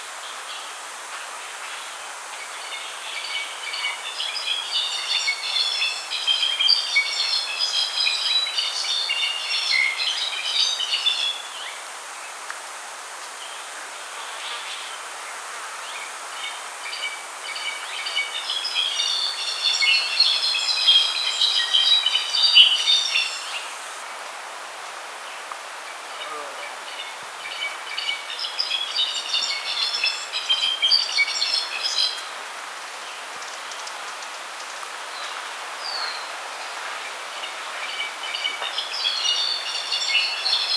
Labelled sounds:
Brown-backed Solitaire (Myadestes occidentalis)
- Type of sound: song